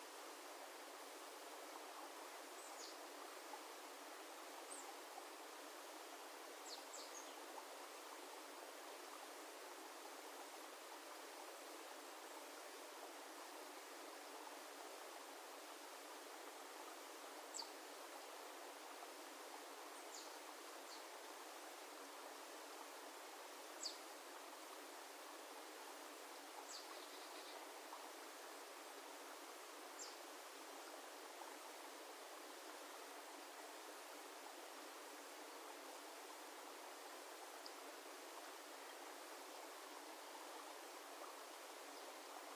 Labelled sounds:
Marsh Tit (Poecile palustris)
- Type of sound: call